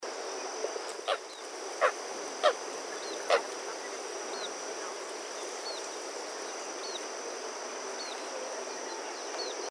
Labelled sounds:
Hawaiian Coot (Fulica alai)
- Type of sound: call
- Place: Hanalei NWR, Kauai County, Hawaii, United States
- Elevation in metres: 10
- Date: 2015-04-06 09:30
- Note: Natural vocalizations from one of several swimming in taro fields